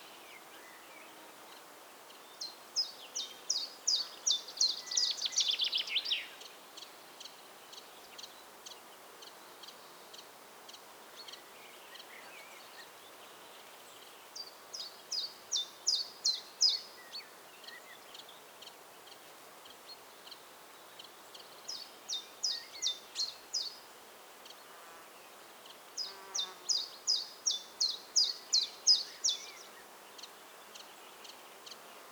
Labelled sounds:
Common Chiffchaff (Phylloscopus collybita)
- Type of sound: song